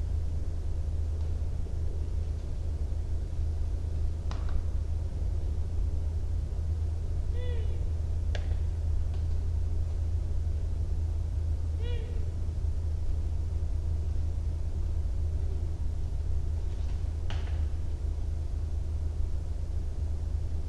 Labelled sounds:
Long-eared Owl (Asio otus)
- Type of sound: song